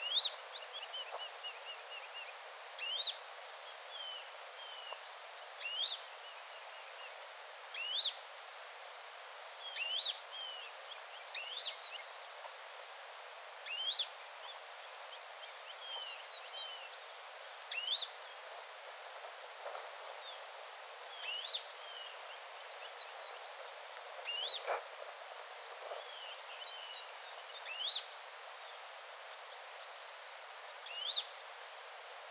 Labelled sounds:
Western Bonelli's Warbler (Phylloscopus bonelli)